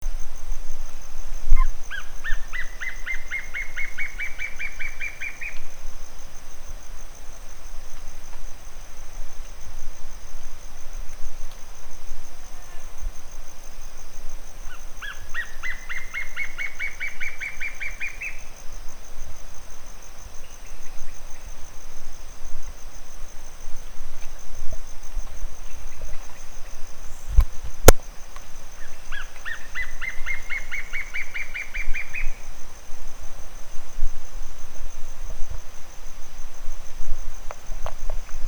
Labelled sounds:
Black Antbird (Cercomacroides serva)
- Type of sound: song
- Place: Ramal Seringal Cachoeira, Xapuri, Acre, Brazil
- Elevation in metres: 260
- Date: 2013-06-25 07:00